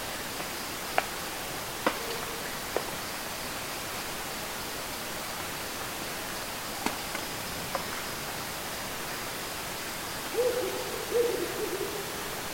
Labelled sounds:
African Wood Owl (Strix woodfordii)
- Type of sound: call